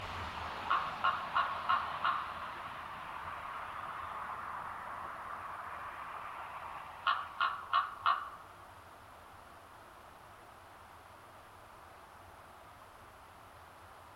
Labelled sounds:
Northern Raven (Corvus corax)
- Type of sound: call
- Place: Larrau, Pyrénées-Atlantiques, Nouvelle-Aquitaine, France
- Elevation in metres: 750
- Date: 2017-08-12 15:30